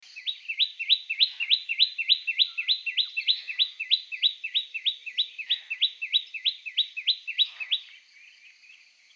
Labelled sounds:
Common Tailorbird (Orthotomus sutorius)
- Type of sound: call
- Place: Pale-Velsao, Goa, India
- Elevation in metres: 0
- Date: 2020-10-11 07:15